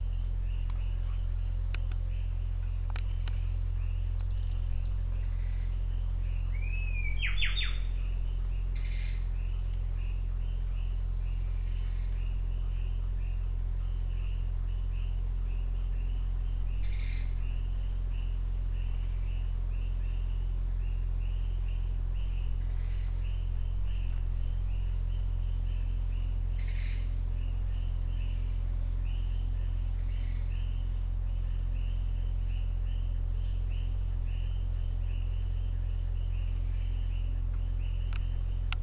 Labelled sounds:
Coraya Wren (Pheugopedius coraya)
- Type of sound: song
- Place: Sinchichicta 2, Orellana, Ecuador
- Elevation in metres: 220
- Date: 2014-08-10 10:30